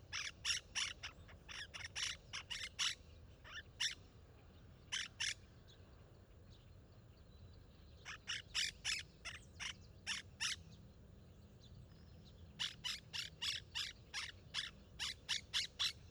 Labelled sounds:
Monk Parakeet (Myiopsitta monachus)
- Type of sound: call